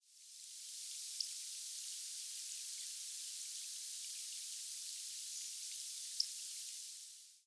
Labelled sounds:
Grey-flanked Cinclodes (Cinclodes oustaleti)
- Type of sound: Solitary calls, alarm call, call
- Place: Av. Los Condores, Farrellones, Chile
- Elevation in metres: 2600
- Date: 2019-08-25 17:30
- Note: Estas son señales de contacto de un churretes chico mientras forrajea. These are contact calls between of Grey-flanked cinclodes